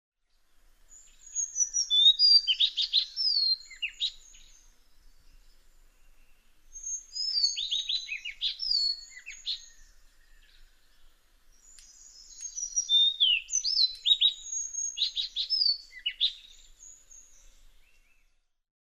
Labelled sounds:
Madagascar Magpie-Robin (Copsychus albospecularis)
- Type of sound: song
- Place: Andasibe-Mantadia National Park, Toamasina, Madagascar
- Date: 2012-10-24 10:00